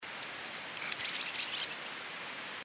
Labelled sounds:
Grey-bellied Flowerpiercer (Diglossa carbonaria)
- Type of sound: subsong
- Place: Corani, Chapare, Cochabamba, Bolivia
- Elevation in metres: 3300
- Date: 2021-02-23 17:41
- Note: DCB 829-6b